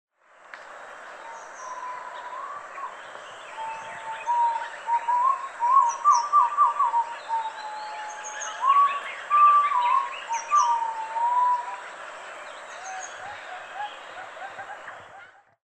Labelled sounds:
Wedge-tailed Green Pigeon (Treron sphenurus)